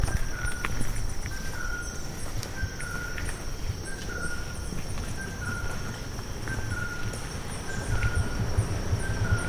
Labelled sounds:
Chestnut-headed Crake (Rufirallus castaneiceps)
- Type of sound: song
- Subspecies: coccineipes
- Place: Maycu NR, Zamora Chinchipe, Ecuador
- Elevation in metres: 1000
- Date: 2020-01-31 17:42